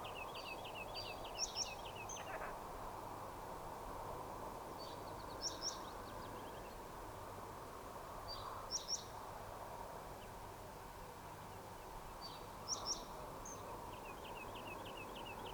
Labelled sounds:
Common Reed Bunting (Emberiza schoeniclus)
- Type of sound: song